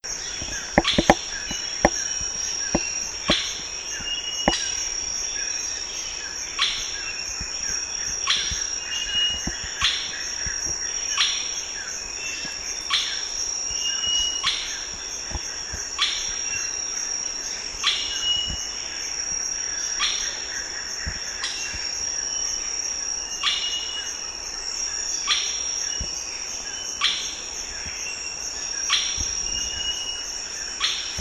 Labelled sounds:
Red-chested Goshawk (Accipiter toussenelii)
- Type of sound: call
- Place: Ankasa Game Reserve, Ghana
- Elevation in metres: 80
- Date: 2013-09-14 07:30